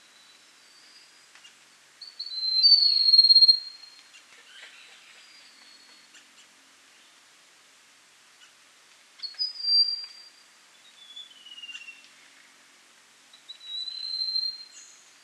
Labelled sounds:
Mountain Tailorbird (Phyllergates cucullatus)
- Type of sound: song